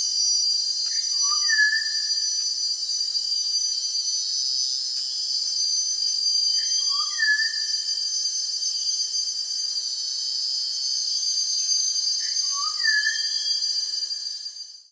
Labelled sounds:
Dark-throated Oriole (Oriolus xanthonotus)
- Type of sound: song